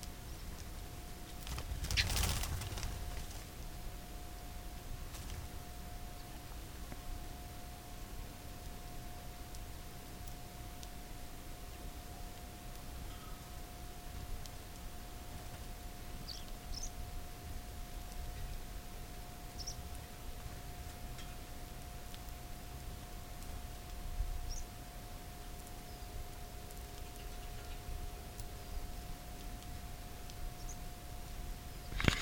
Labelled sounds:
Grey-crowned Rosy Finch (Leucosticte tephrocotis)
- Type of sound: call